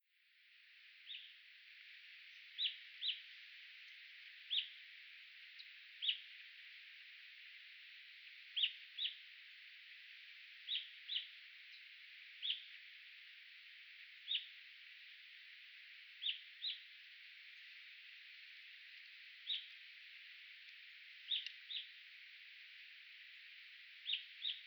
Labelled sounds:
Chiguanco Thrush (Turdus chiguanco)
- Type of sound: call
- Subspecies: anthracinus
- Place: Valle de Jere, Toconao, Región de Antofagasta, Chile
- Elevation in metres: 2500
- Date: 2019-04-07 02:30